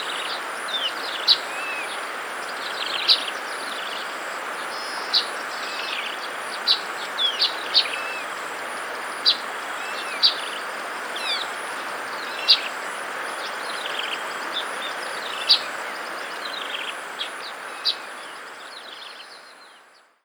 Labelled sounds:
Baya Weaver (Ploceus philippinus)
- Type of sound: call